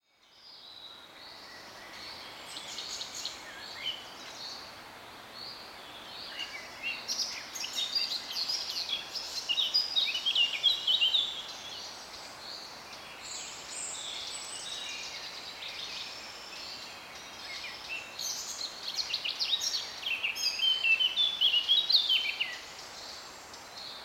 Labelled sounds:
Eurasian Blackcap (Sylvia atricapilla)
- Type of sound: song
- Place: Naturpark Stromberg-Heuchelberg, Baden-Württemberg, Germany
- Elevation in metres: 380
- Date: 2016-05-30